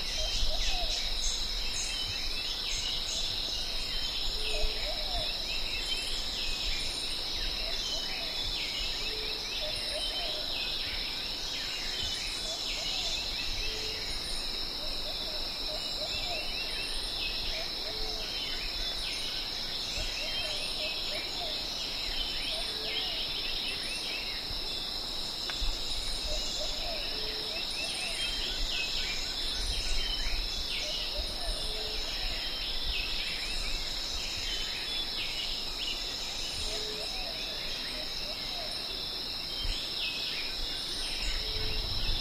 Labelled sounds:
Plumbeous Pigeon (Patagioenas plumbea)
- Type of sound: song